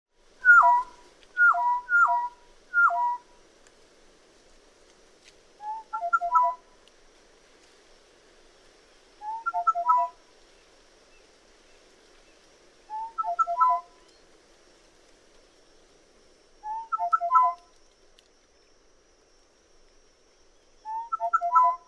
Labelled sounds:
Tropical Boubou (Laniarius major)
- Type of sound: song
- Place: Lake Mburo National Park, Kiruhura, Western Region, Uganda
- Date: 2022-07-01 12:00